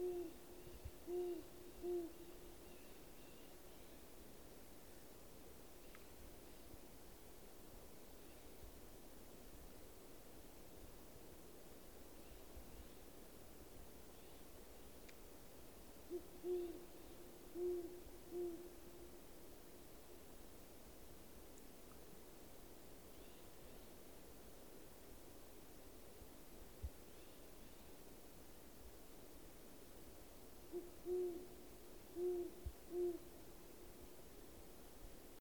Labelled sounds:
Great Horned Owl (Bubo virginianus)
- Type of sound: song